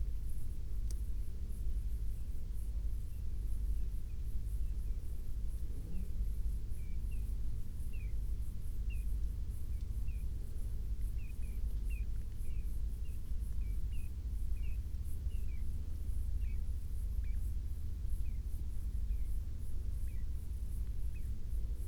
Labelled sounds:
Eurasian Dotterel (Charadrius morinellus)
- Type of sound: flight call, nocturnal flight call
- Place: Rügen (near Altenkirchen), Mecklenburg-Vorpommern, Germany
- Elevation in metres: 20
- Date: 2020-08-22 04:49